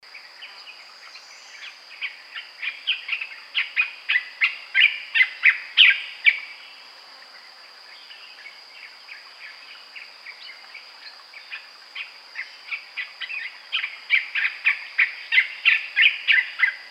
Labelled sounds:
Yellow-whiskered Greenbul (Eurillas latirostris)
- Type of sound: song
- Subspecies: latirostris
- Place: Rondo Retreat garden and nearby trail system, Kakamega Forest, Kakamega County, Kenya
- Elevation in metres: 1600
- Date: 2018-11-22 16:04